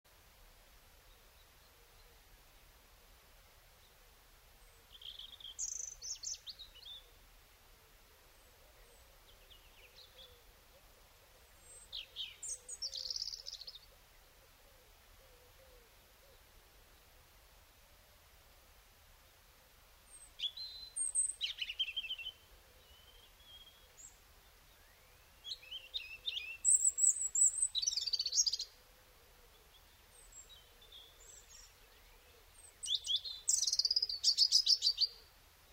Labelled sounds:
European Robin (Erithacus rubecula)
- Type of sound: song
- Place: Córdoba, Córdoba, Andalucía, Spain
- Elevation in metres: 180
- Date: 2018-02-22